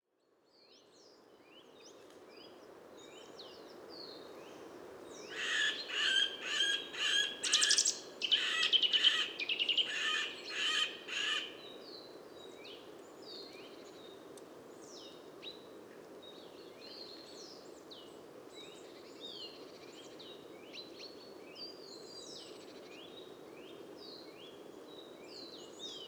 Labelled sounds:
Middle Spotted Woodpecker (Dendrocoptes medius)
- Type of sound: call
- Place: Valle del Liébana, Spain
- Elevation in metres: 850
- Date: 2024-03-13 14:30